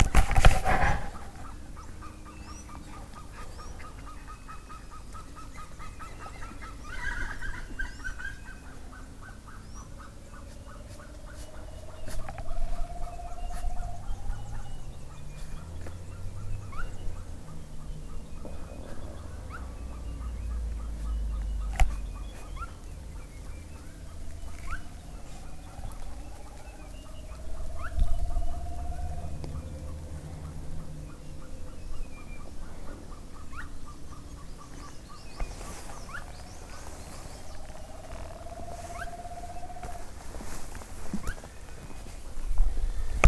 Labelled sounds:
Andean Guan (Penelope montagnii)
- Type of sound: song
- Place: Manantial track, Cerro Blanco Reserve, 8km WSW Otavalo, Imbabura Province, Ecuador
- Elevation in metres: 3200
- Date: 2016-12-01 07:15